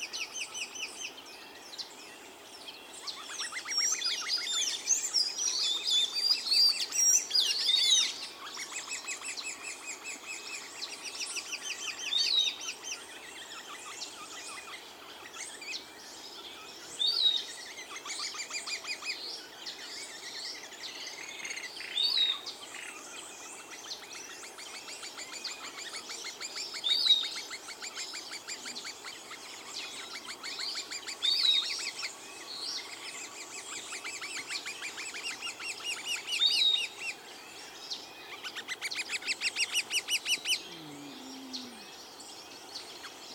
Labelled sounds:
Green-backed Becard (Pachyramphus viridis)